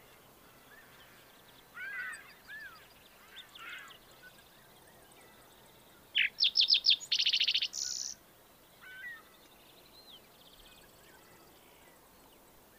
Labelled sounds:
Green-tailed Towhee (Pipilo chlorurus)
- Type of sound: song